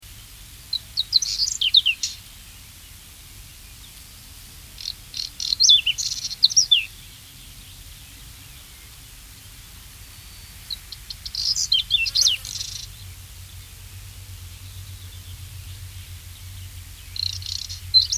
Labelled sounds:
Whinchat (Saxicola rubetra)
- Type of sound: song
- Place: Le Reposoir, Haute-Savoie, Auvergne-Rhône-Alpes, France
- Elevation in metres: 1800
- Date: 2017-06-11 10:46
- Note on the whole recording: I let the microphone under the little tree (which was on a littre hill) where the bird was used to sing. I hoped that he will come back during that time (he was very timid). And he came back!